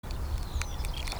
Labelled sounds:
Red-throated Pipit (Anthus cervinus)
- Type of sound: flight call
- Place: Sheringham, North Norfolk District, Norfolk, England, United Kingdom
- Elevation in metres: 10
- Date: 2018-05-07 08:00